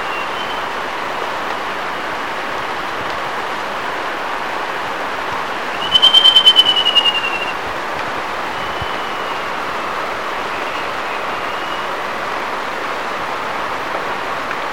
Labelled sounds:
Slaty-crowned Antpitta (Grallaricula nana)
- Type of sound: song